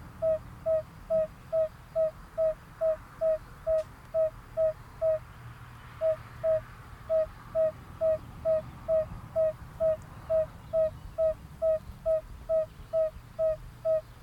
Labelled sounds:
Yellow-Bellied Toad (Bombina variegata)
- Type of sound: advertisement call